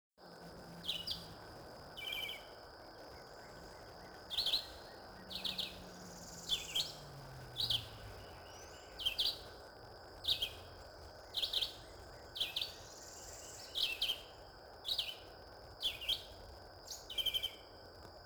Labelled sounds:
Red-eyed Vireo (Vireo olivaceus)
- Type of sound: song
- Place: Village Point Preserve, Daphne, Baldwin County, Alabama, United States
- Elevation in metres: 20
- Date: 2021-05-31 07:30
- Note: Recording unedited. Bird in hardwoods singing from well up in a tree. Did not see anything that should have affected the bird's behavior. This location is just a few miles south of the southernmost regular breeding Red-eyed Vireos. A Red-eyed Vireo in the same location a day before intrigued me by occasionally giving a level pip-pip-pip-pip-pip in the middle of a series of typical Red-eyed Vireo phrases. Today this bird did the same. The pip-pip-pip-pip-pip phrase can be heard early on and then near the end of the recording